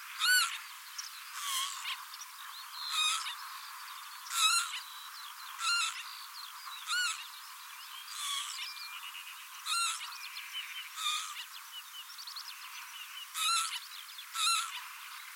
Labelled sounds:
Northern Lapwing (Vanellus vanellus)